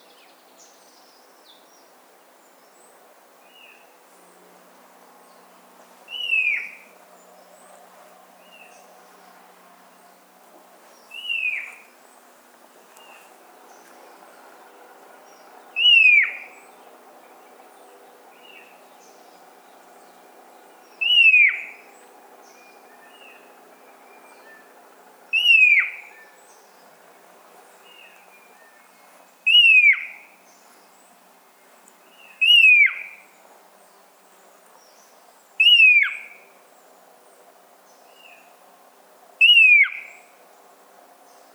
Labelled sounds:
Ocellated Tapaculo (Acropternis orthonyx)
- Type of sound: call